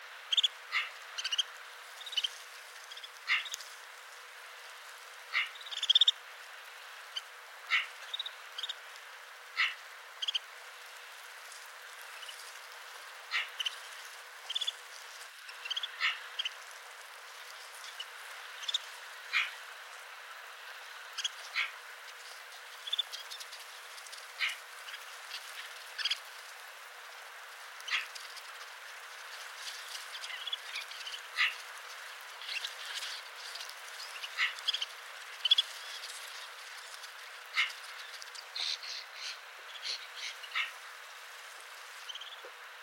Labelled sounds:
Snow Bunting (Plectrophenax nivalis)
- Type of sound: call, flight call
- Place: Mjelde, Tromsø, Norway
- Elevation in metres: 0
- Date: 2016-04-13 07:00
- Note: H5 Telinga stereo